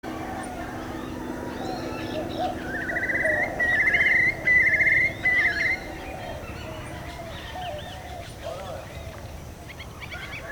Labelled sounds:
Hudsonian Whimbrel (Numenius hudsonicus)
- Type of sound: call
- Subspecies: hudsonicus
- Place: Chomes, Puntarenas, Costa Rica
- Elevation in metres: 0
- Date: 2017-01-24 06:00